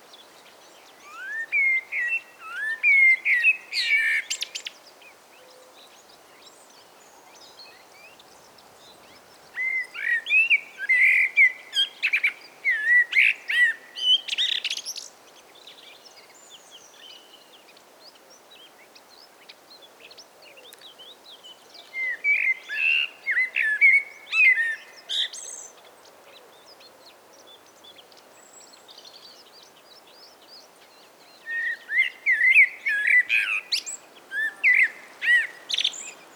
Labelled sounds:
Common Blackbird (Turdus merula)
- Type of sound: song